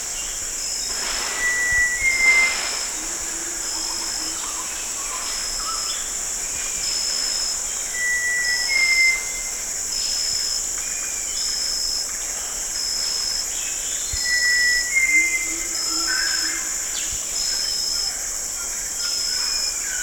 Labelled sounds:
Bornean Wren-Babbler (Ptilocichla leucogrammica)
- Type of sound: song
- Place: Borneo Rainforest Lodge, Danum Valley, Sabah, Borneo, Malaysia
- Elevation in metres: 150
- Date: 2010-07-21 09:45